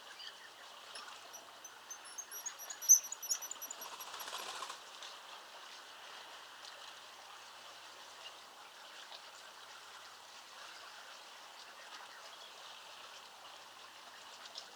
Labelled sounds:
Black Guillemot (Cepphus grylle)